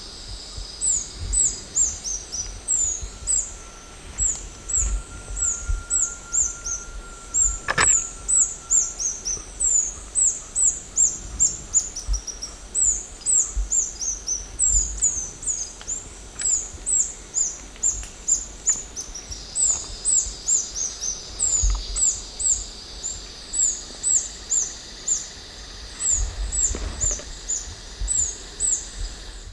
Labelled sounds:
Reddish Hermit (Phaethornis ruber)
- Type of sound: call
- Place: Noel Kempff Mercado National Park, Los Fierros, Bolivia
- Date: 2002-10-28 06:45
- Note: Perch height 2.5 m. Distance to mike: 10 m. long series of call notes. Habitat: Evergreen lowland forest, Terra firme forest. Ref: NKM01B